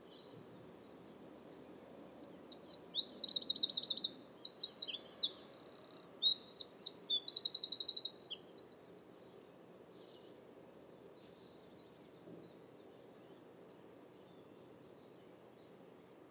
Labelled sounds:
Eurasian Wren (Troglodytes troglodytes)
- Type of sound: song